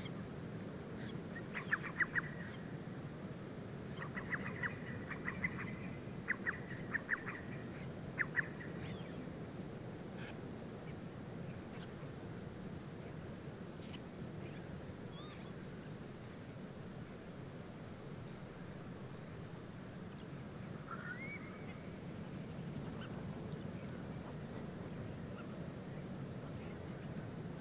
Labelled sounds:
Redwing (Turdus iliacus)
- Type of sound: nocturnal flight call